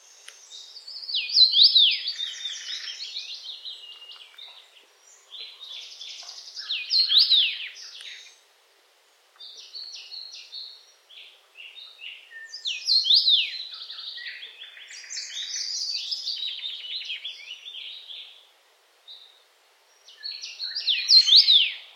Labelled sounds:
Common Rosefinch (Carpodacus erythrinus)
- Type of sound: song
- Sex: male
- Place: Siikalahti, Parikkala, South Karelia, Finland
- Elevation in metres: 70
- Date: 2016-05-27 20:09